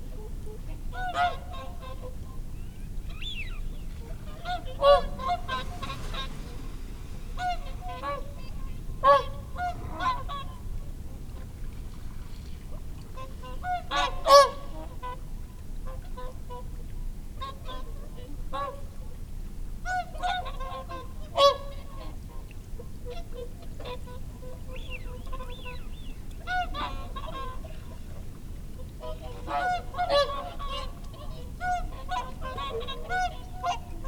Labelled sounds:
Whooper Swan (Cygnus cygnus)